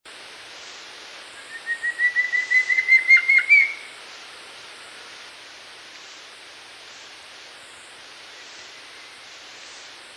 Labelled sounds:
Speckle-breasted Antpitta (Cryptopezus nattereri)
- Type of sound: song
- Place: Estação Ecológica de Bananal, Bananal, São Paulo, Brazil
- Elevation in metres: 1350
- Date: 1995-03-18 7:15
- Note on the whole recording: DCB 069-4A